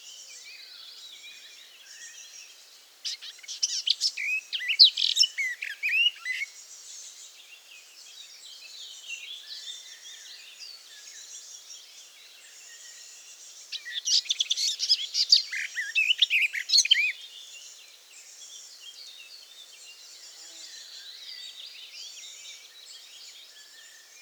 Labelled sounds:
Garden Warbler (Sylvia borin)
- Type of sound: song
- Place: Landkreis Vorpommern-Greifswald (near Wackerow), Mecklenburg-Vorpommern, Germany
- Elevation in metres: 10
- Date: 2021-06-21 20:00
- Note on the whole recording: Bird sat in a birch, about 10m over ground; Tascam DR-100 MKiii + 40cm parabola; wav: 48 kHz 24 bit; 53s; mp3: 320 kBps; HP 1000 Hz 12 dB; 53s